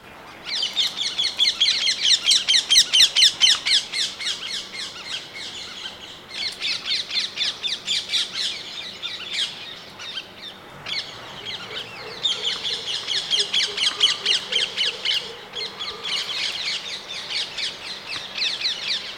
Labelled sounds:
Rose-ringed Parakeet (Psittacula krameri)
- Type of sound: call, flight call
- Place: Rann Riders, India
- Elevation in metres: 30
- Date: 2012-02-25 06:45
- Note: Many birds flying out from roosting site in eucalyptus grove at Rann Riders resort